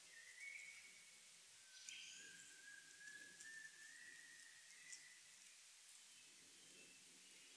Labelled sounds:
Eurasian Pygmy Owl (Glaucidium passerinum)
- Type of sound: call
- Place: Stolowe Mts. NP, Kudowa-Zdrój, kłodzki, Województwo dolnośląskie, Poland
- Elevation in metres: 750
- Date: 2022-06-22 21:50